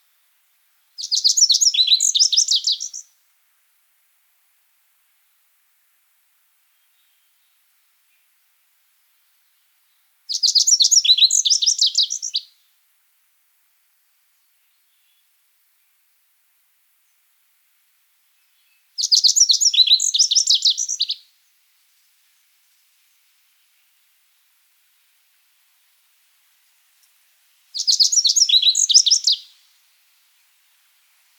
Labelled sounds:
Lazuli Bunting (Passerina amoena)
- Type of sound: song
- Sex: male
- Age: adult
- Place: Leavenworth, Chelan County, Washington, United States
- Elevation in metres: 550
- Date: 2020-06-07 11:13
- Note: Bird singing about 6m up in dead pine tree at the edge of a road across from a large meadow